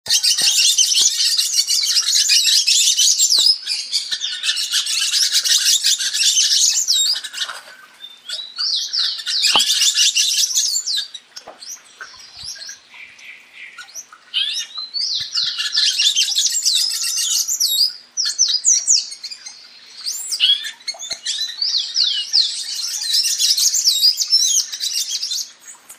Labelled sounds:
Golden-chevroned Tanager (Thraupis ornata)
- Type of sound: song
- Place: Trilha dos Tucanos, Tapirai, São Paulo, Brazil
- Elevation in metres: 750
- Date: 2018-09-09 6:45